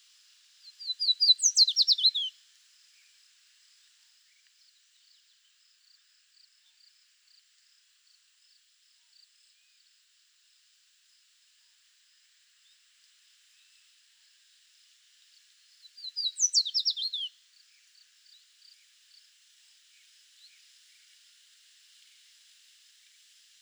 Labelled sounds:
Mangrove Warbler (Setophaga petechia)
- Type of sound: song
- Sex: male
- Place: Puerto Ceiba, Paraíso, Tabasco, Mexico
- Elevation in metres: 0
- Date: 2023-06-18 06:33